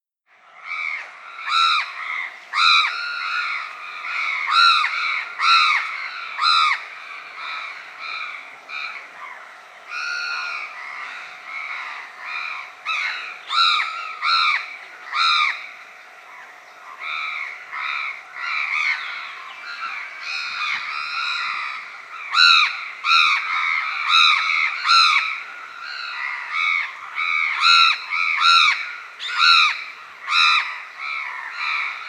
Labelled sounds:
House Crow (Corvus splendens)
- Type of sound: call
- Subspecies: insolens
- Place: American Club, Mayangon Township, Yangon, Myanmar
- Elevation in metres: 20
- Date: 2022-05-29 16:30
- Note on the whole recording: Perched 4m above my GoPro Hero 8 at the tennis court